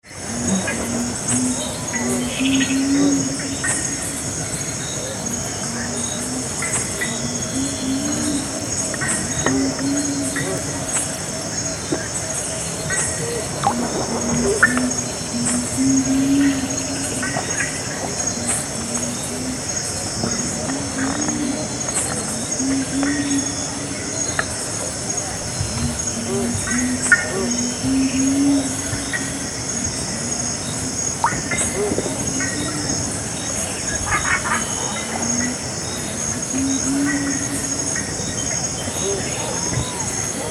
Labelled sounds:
Nocturnal Curassow (Nothocrax urumutum)
- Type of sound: song
- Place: Orellana: Laguna Añangu ('Napo Wildlife Center'), s-bank Río Napo, Ecuador
- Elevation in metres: 230
- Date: 1995-12-12 21:45